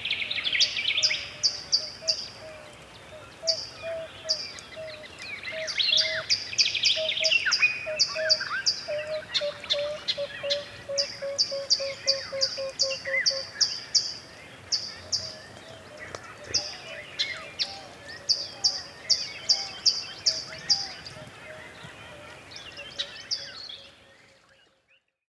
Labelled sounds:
Amethyst Sunbird (Chalcomitra amethystina)
- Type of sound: call